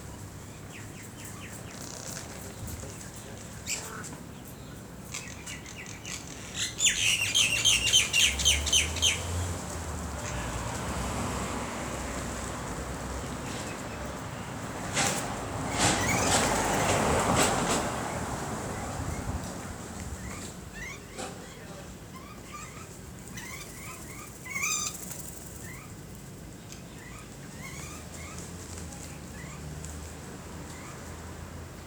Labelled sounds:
Common Myna (Acridotheres tristis)
- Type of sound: song